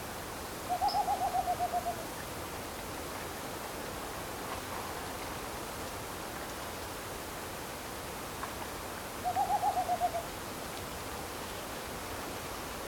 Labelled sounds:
White-throated Screech Owl (Megascops albogularis)
- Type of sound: song